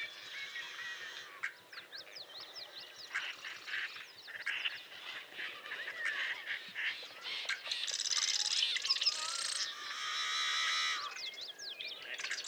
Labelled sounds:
Common Yellowthroat (Geothlypis trichas)
- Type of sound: song